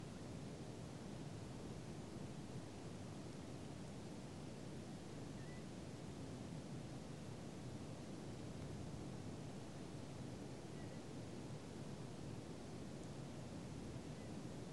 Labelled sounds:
Eurasian Coot (Fulica atra)
- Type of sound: nocturnal flight call
- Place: Ballyvoge, Cork, County Cork, Ireland
- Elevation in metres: 50
- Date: 2022-04-25 02:00